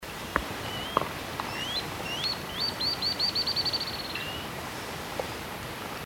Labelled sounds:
Mouse-colored Thistletail (Asthenes griseomurina)
- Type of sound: song
- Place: Zamora-Chinchipe: camp on Ventanilla-Christopher Parson trail, Reserva Tapichalaca, Ecuador
- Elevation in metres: 2650
- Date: 2005-09-10 18:30